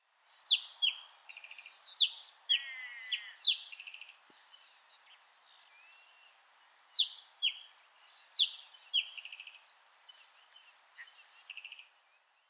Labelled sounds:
Scarlet-chested Sunbird (Chalcomitra senegalensis)
- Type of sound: song
- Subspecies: lamperti
- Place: Swara Plains Conservancy, Lukenya, Machakos County, Kenya
- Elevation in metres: 1600
- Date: 2020-02-01 07:45